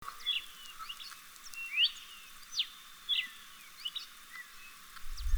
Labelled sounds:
Red-cowled Cardinal (Paroaria dominicana)
- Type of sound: song
- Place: Montanha, Espírito Santo, Brazil
- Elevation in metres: 190
- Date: 2018-02-28 15:00
- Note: FCF2409 - Fonoteca Casa da Floresta